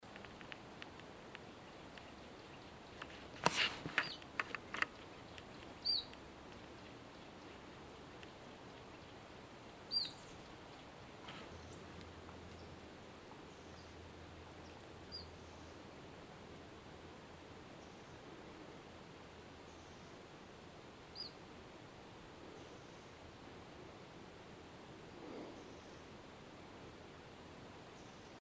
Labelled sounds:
Common Chiffchaff (Phylloscopus collybita)
- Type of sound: call
- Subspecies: tristis
- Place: Södra lundsjön, Ottenby, Sweden
- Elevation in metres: 0
- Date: 2014-11-06 11:00
- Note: Audio extracted from video captured with Canon Eos 6D. The bird was accompanied by a typical abietinus which was not at the same low level as the tristis. The latter searched for insects at ground level in shrubs and blackberrys